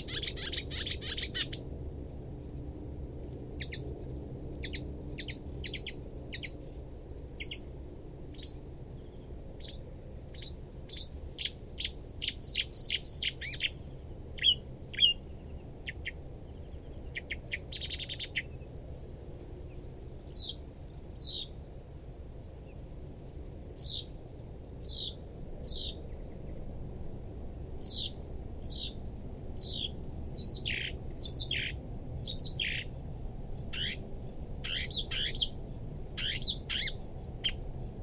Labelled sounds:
Marsh Warbler (Acrocephalus palustris)
- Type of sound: song